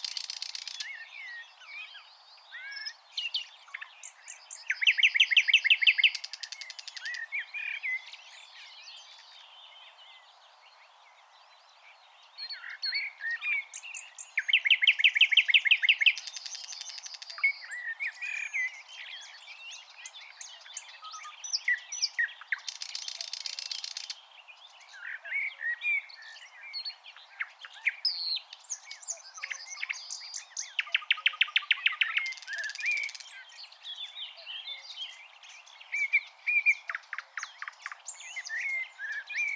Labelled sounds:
Thrush Nightingale (Luscinia luscinia)
- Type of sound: song